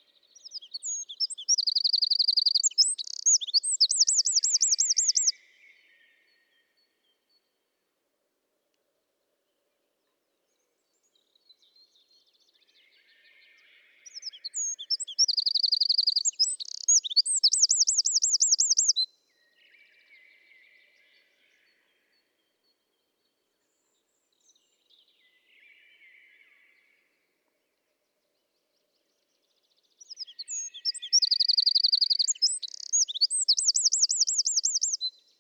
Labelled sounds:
Eurasian Wren (Troglodytes troglodytes)
- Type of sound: song